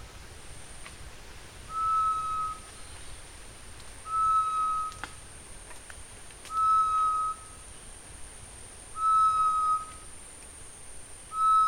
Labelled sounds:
Tawny-faced Quail (Rhynchortyx cinctus)
- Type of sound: call